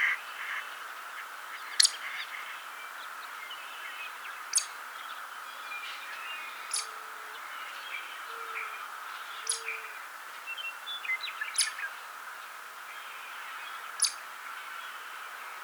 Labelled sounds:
Lewis's Woodpecker (Melanerpes lewis)
- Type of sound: call